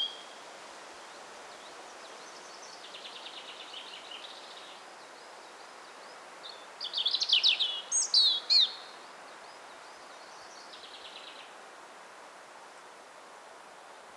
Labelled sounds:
European Robin (Erithacus rubecula)
- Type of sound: song